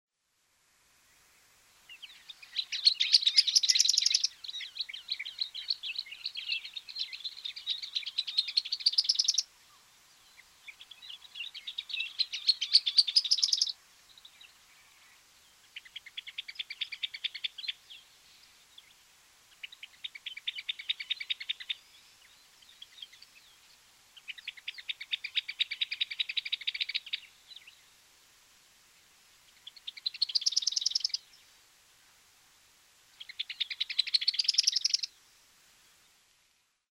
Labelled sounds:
Dusky-tailed Canastero (Pseudasthenes humicola)
- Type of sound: song
- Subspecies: humicola
- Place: Parque Mahuida, La Reina, W de Santiago, Región Metropolitana, Chile
- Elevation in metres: 860
- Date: 2006-09-24